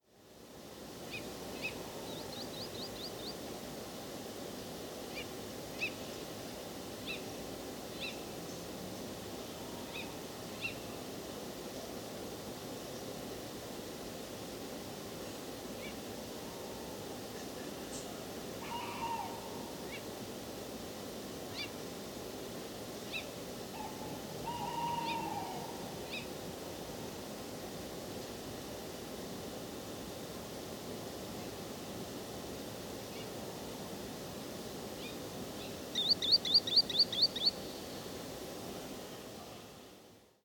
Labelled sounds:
Green Sandpiper (Tringa ochropus)
- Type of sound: nocturnal flight call
- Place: Tarnos, Landes, Nouvelle-Aquitaine, France
- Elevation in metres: 40
- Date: 2020-08-02 02:27
- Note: Calls at : 0:02 and 0:35 Filters used : high pass filter : 1000 kHz - 12 dB, amplify : 15dB, fade in, fade out